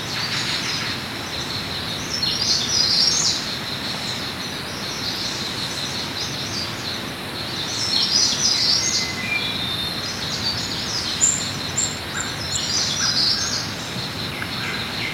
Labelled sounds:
Makira Leaf Warbler (Phylloscopus makirensis)
- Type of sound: song